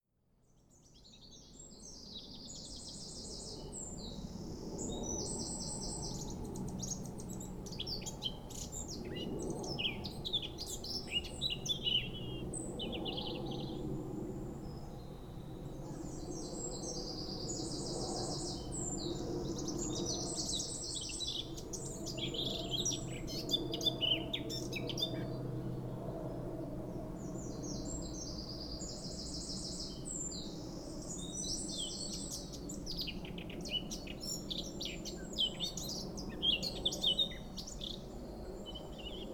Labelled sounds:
Eurasian Blackcap (Sylvia atricapilla)
- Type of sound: song
- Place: Rother District (near Dallington), East Sussex, England, United Kingdom
- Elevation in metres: 80
- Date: 2018-06-03 09:30
- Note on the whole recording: First upload to Xeno - Blackcap Habitat: Recorded at base of large Norway Spruce in a mostly deciduous wood. There are many other patches of conifers nearby. Much understory vegetation. Two small streams nearby. Behaviour: Bird not seen but singing from same spot for about 8-10 minutes. Flew off but returned to same spot later. Hidden in undergrowth. No modification other than slight amplification in Audacity